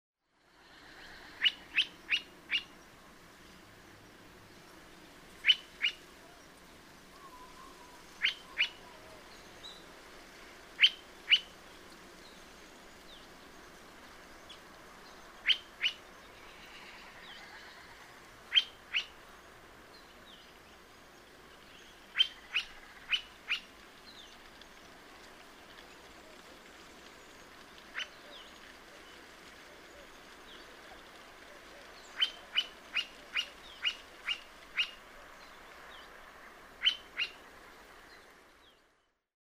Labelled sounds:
Baumann's Olive Greenbul (Phyllastrephus baumanni)
- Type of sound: call
- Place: Brenu beach road, Ghana
- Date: 2022-03-27 17:00